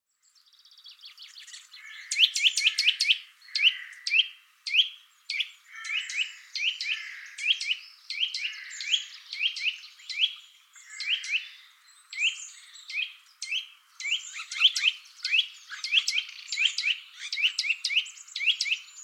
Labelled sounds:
Eurasian Nuthatch (Sitta europaea)
- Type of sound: call
- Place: Raaphorst, Wassenaar, ZH, Netherlands
- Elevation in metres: 0
- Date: 2011-03-24 09:55